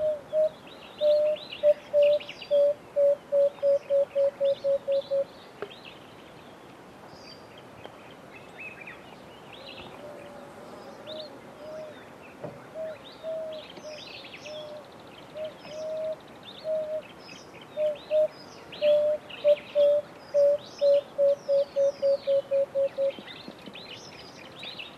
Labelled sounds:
Emerald-spotted Wood Dove (Turtur chalcospilos)
- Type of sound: call